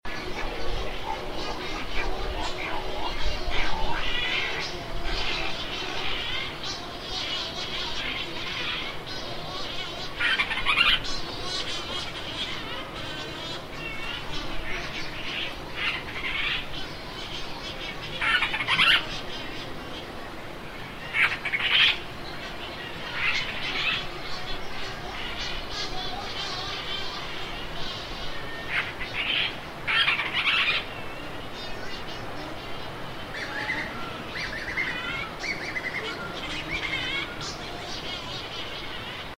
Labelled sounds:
Band-rumped Storm Petrel (Hydrobates castro)
- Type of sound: call
- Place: Selvagem Grande, Ilhas Selvagens, Portugal
- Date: 2005-07-08
- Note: Probably 3-4 calling birds involved on this recording. It start with the calls of Cory's and ends with a Little Shearwater